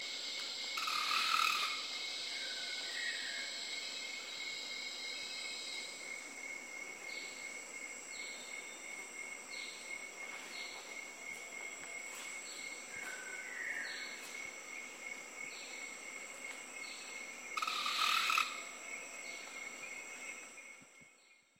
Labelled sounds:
Rufous-sided Broadbill (Smithornis rufolateralis)
- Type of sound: song
- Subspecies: rufolateralis
- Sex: male
- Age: adult
- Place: Réserve naturelle de Mabi Yaya, La Mé, Lagunes District, Ivory Coast
- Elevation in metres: 120
- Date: 2023-11-05 10:30
- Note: In secondary forest